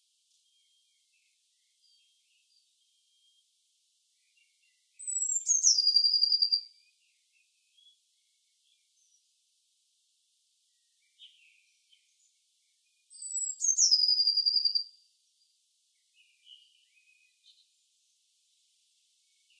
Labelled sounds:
Eurasian Blue Tit (Cyanistes caeruleus)
- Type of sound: song